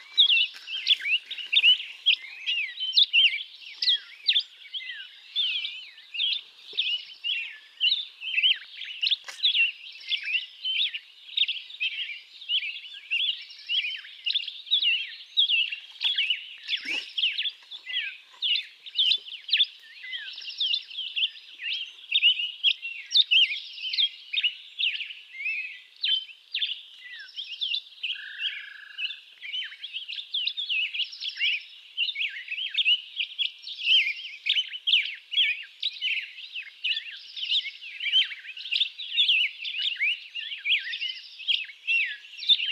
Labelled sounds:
Black-headed Grosbeak (Pheucticus melanocephalus)
- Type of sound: dawn song